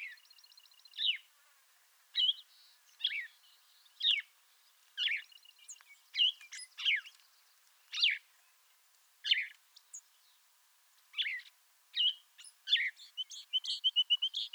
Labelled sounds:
Grey Vireo (Vireo vicinior)
- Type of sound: song